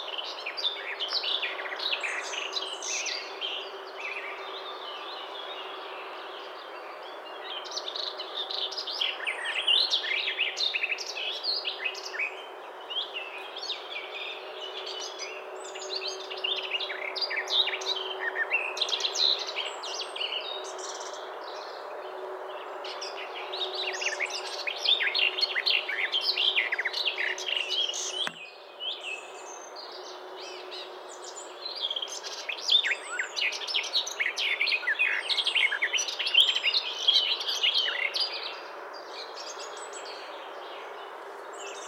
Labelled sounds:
Garden Warbler (Sylvia borin)
- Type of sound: song